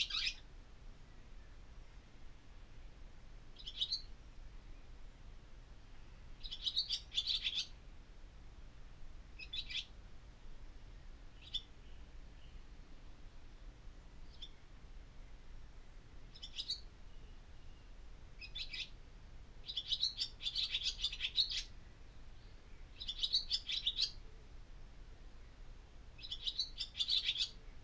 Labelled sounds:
Barn Swallow (Hirundo rustica)